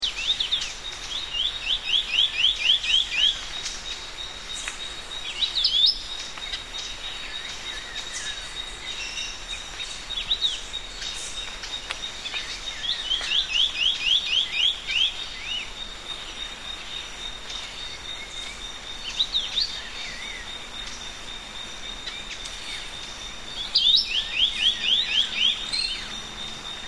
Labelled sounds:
Grey-chested Greenlet (Hylophilus semicinereus)
- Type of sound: song
- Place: Km 6 on road to Warnes, Riberalta, Beni, Bolivia
- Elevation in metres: 135
- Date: 1994-03-30 8:45
- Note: Certainty: 99%. Not seen. Identical to the recording of this species on the ARA tape Songs of the Vireos & their Allies, from Pará, Brazil